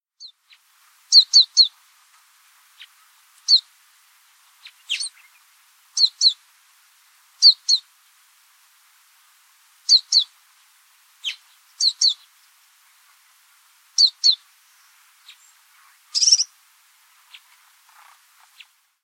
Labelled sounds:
Collared Sunbird (Hedydipna collaris)
- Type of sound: call
- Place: Southwell, near Port Alfred, Eastern Cape, South Africa
- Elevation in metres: 260
- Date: 2017-07-01 09:32
- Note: Calling from trees on roadside,then uttering asingledifferent call beforeflying off